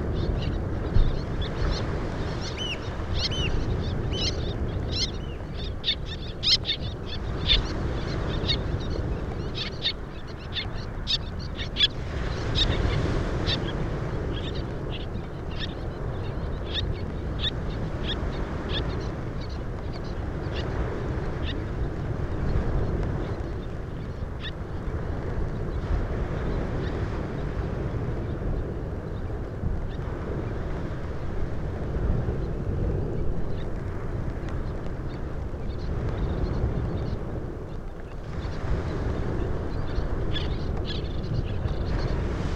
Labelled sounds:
Little Tern (Sternula albifrons)
- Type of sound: call